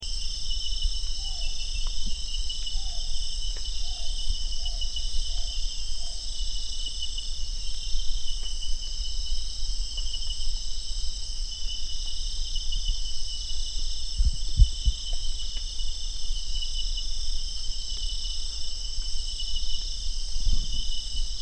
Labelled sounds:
Sjöstedt's Barred Owlet (Glaucidium sjostedti)
- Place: Nhuca (near Chimongo), Buco Zau, Cabinda, Angola
- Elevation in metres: 100
- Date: 2023-06-07 05:00
- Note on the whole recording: First record of Sjostedt's Barred Owlet for Angola. Associated with the following publication: Mills MSL, Ferreira R, Vaz Pinto P. 2023. Twenty-three new bird species for Angola, including Mayombe National Park in Cabinda Province, and other noteworthy records. Ostrich 2023: 1-8